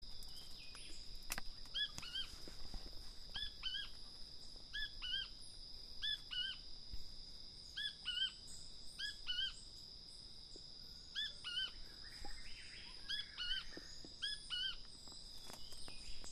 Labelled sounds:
Stripe-breasted Spinetail (Synallaxis cinnamomea)
- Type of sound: call
- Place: Reinita Cielo Azul ProAves Reserve, Santander, Colombia
- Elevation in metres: 1400
- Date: 2013-02-04 08:00